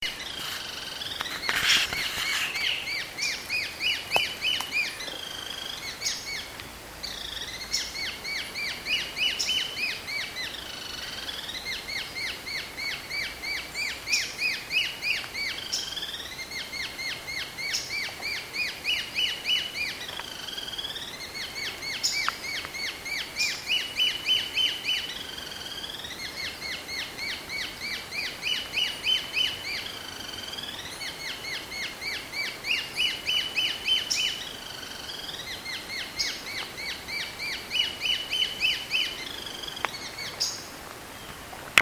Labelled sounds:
Rufous-breasted Leaftosser (Sclerurus scansor)
- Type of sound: song
- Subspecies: cearensis
- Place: Ubajara, Ubajara, State of Ceará, Brazil
- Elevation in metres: 850
- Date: 2013-11-19 10:30